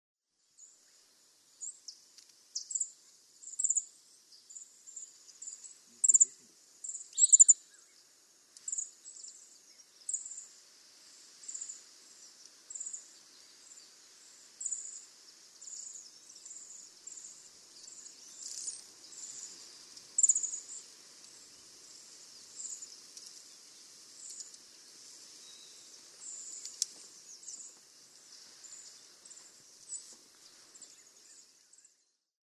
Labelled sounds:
Pink-throated Twinspot (Hypargos margaritatus)
- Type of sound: call
- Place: Mkhuze Game Reserve, Kwazulu-Natal, South Africa
- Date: 2014-11-04 08:00
- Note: A small group with males and females